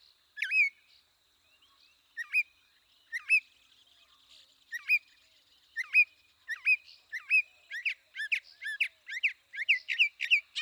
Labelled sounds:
Northern Mockingbird (Mimus polyglottos)